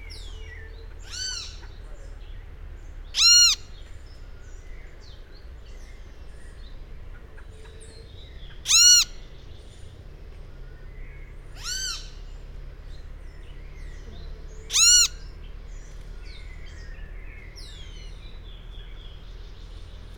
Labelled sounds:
Great Kiskadee (Pitangus sulphuratus)
- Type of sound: call